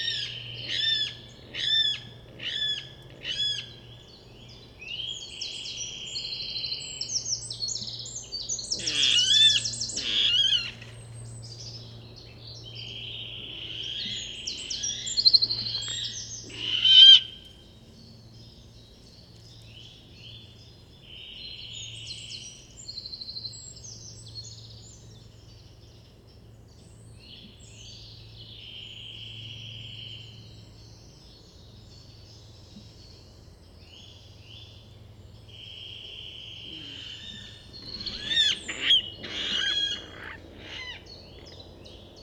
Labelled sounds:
Water Rail (Rallus aquaticus)
- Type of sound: call